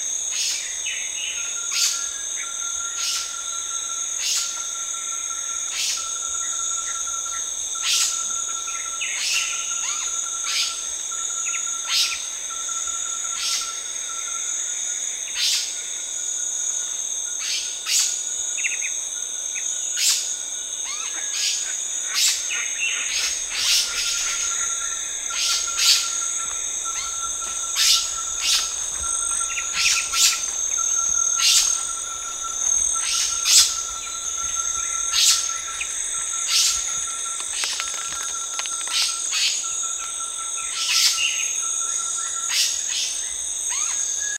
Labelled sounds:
Blue-billed Malimbe (Malimbus nitens)
- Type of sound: call